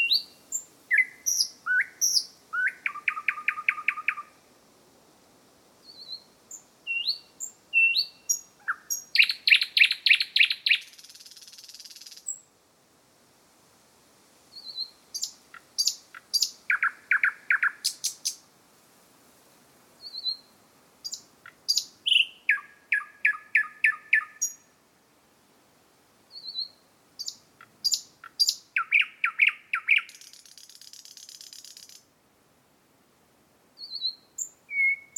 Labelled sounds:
Thrush Nightingale (Luscinia luscinia)
- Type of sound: song